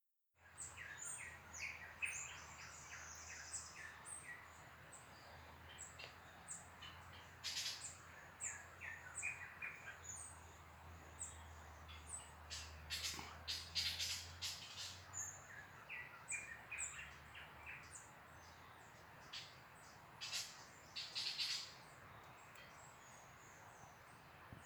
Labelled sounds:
Red-throated Ant Tanager (Habia fuscicauda)
- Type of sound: call, song
- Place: Estación Biológica UCA., Nicaragua
- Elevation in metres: 1200
- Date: 2017-11-17 08:30